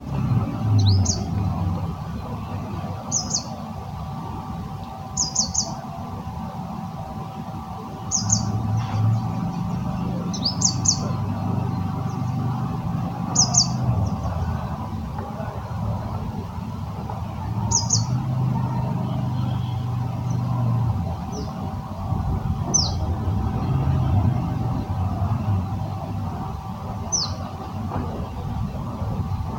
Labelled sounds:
Purple-rumped Sunbird (Leptocoma zeylonica)
- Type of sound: call, song
- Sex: male
- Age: adult
- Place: Mangalam R.F., Vellore, Tamil Nadu, India
- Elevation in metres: 1000
- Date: 2021-11-21 11:30